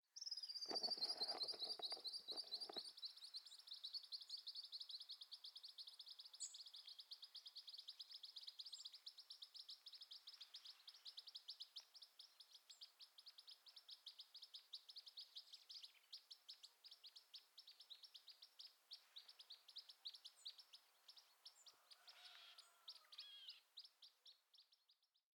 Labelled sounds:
Western Rock Nuthatch (Sitta neumayer)
- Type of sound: call
- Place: Delfi, Central Greece, Greece
- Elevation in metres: 550
- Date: 2021-10-17 08:00